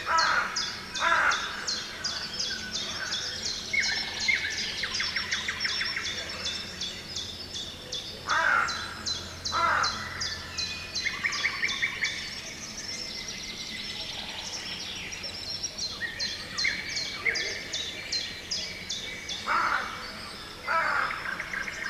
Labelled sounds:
Common Chiffchaff (Phylloscopus collybita)
- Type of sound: song